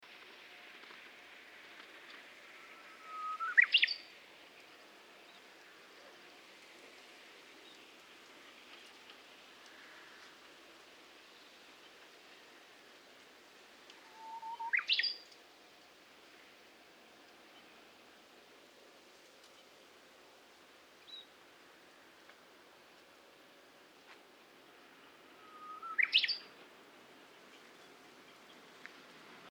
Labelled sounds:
Manchurian Bush Warbler (Horornis canturians)
- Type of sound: song
- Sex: male
- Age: adult
- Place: 长横渡口 (near Shanghai), Shang Hai Shi, China
- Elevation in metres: 0
- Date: 2018-04-03 08:49